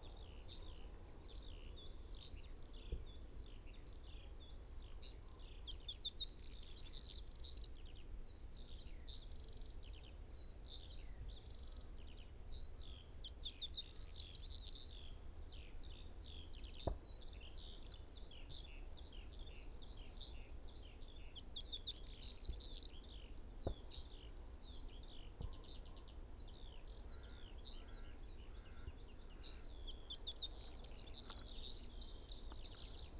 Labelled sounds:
Corn Bunting (Emberiza calandra)
- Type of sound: song